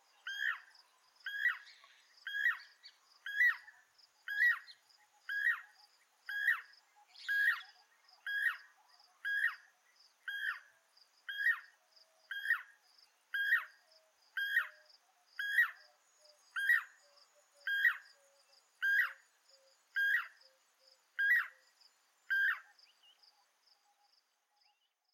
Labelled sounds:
Levaillant's Cuckoo (Clamator levaillantii)
- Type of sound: song